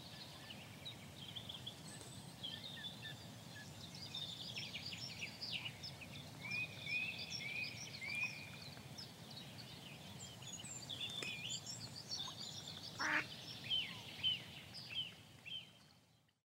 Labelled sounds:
Mallard (Anas platyrhynchos)